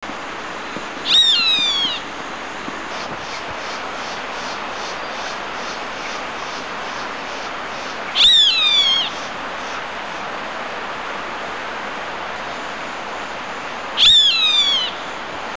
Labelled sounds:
Roadside Hawk (Rupornis magnirostris)
- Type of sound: call
- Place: Quebrada Pacasmayo - Manu (Madre de Dios), Peru
- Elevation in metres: 650
- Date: 2008-04-16 10:00